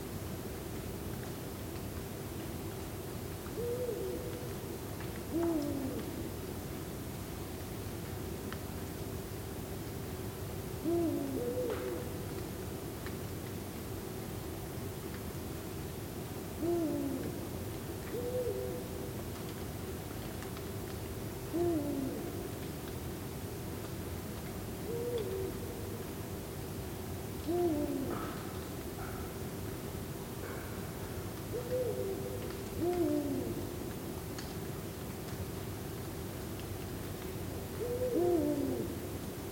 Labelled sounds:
Eurasian Eagle-Owl (Bubo bubo)
- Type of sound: song